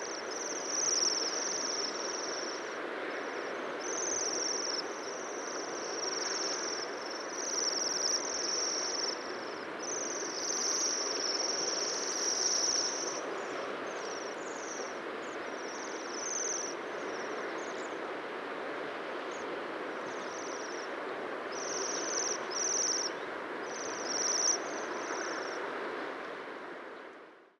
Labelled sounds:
Bohemian Waxwing (Bombycilla garrulus)